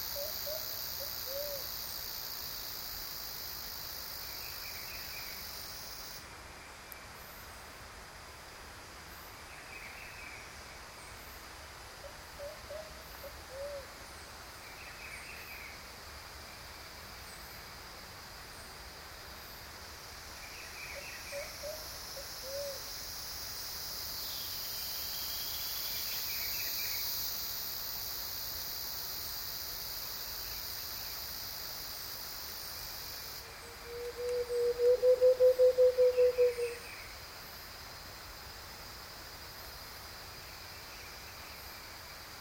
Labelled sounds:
Variegated Antpitta (Grallaria varia)
- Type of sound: song